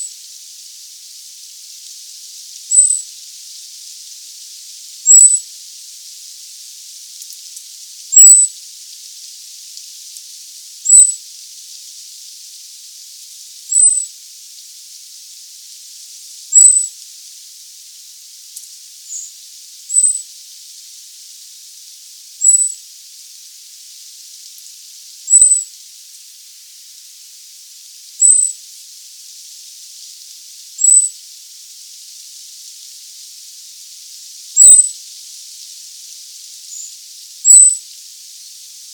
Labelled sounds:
Common Blackbird (Turdus merula)
- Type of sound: call